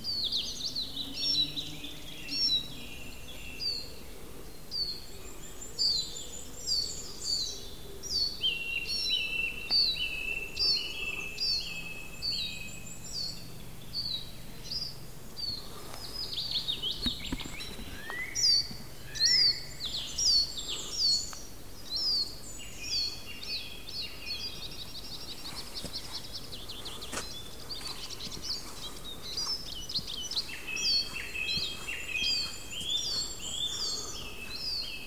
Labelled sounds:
Eurasian Siskin (Spinus spinus)